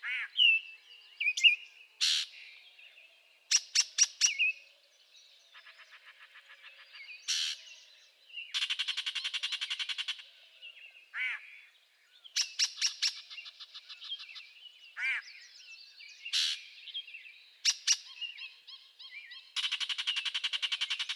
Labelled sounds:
Yellow-breasted Chat (Icteria virens)
- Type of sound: dawn song